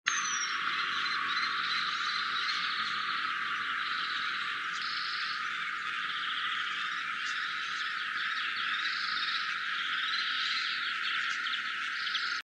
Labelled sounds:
Common Kestrel (Falco tinnunculus)
- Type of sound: call
- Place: paseo de san juan de aznalfarache, sevilla, andalucía, Spain
- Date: 2015-04-11
- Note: Nesting in a pont. Near a river with vegetation of orange trees, poplars, tamarix and reeds. Anidando bajo un puente. Un paseo a la orilla del río con vegetación de chopos, naranjos, tarajes y carrizos